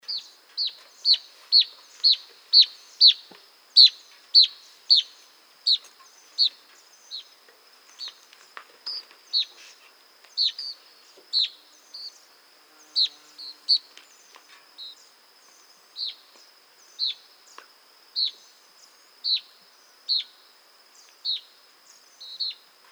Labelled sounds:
Canyon Wren (Catherpes mexicanus)
- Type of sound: call
- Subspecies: meliphonus
- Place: Mesa de Arturo area, above Urique, Chihuahua, Mexico
- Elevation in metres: 2100
- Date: 2013-08-12 15:14
- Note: good short calls; Subspecies: (van Rossem includes meliphonus in the nominate)